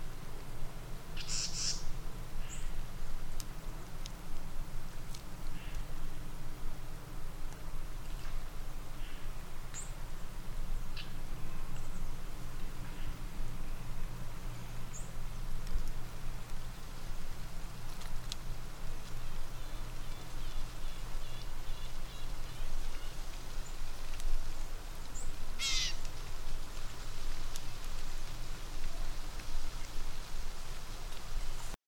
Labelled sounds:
House Wren (Troglodytes aedon)